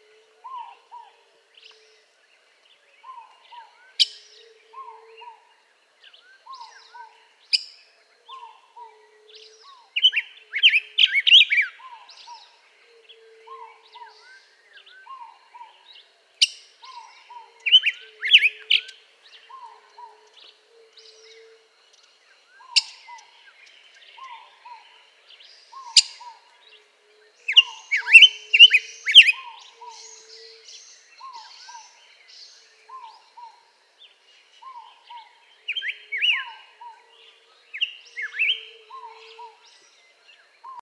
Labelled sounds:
Inca Dove (Columbina inca)
- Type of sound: song